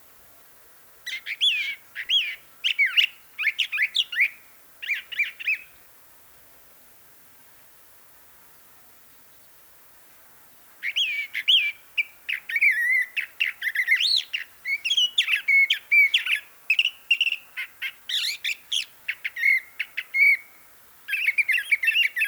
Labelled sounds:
Curve-billed Thrasher (Toxostoma curvirostre)
- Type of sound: song